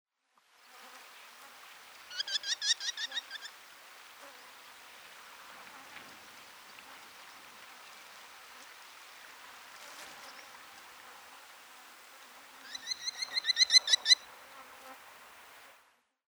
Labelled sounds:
Merlin (Falco columbarius)
- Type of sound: alarm call
- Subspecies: pallidus
- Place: Korgalzhyn region, Akmola, Kazakhstan
- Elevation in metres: 320
- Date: 2013-06-05 18:00
- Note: Flying around nest